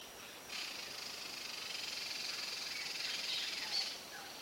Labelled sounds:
Streak-backed Oriole (Icterus pustulatus)
- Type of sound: drumming
- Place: RSP Quelantaro., Nicaragua
- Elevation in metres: 130
- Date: 2016-10-13 06:00